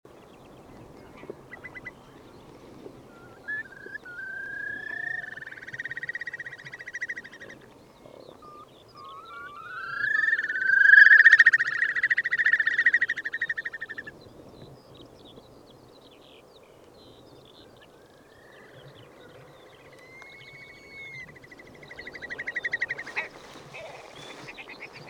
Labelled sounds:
Eurasian Whimbrel (Numenius phaeopus)
- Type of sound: song
- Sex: male
- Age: adult
- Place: Skaw, Whalsay, Shetland, Scotland, United Kingdom
- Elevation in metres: 30
- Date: 2021-06-03 22:30